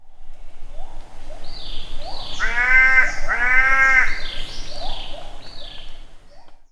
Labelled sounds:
Large-billed Crow (Corvus macrorhynchos)
- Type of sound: call
- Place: Khlong Suan, Khlong Saeng Wildlife Sanctuary, Suratthani Province, Thailand
- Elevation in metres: 110
- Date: 2016-01-11 08:20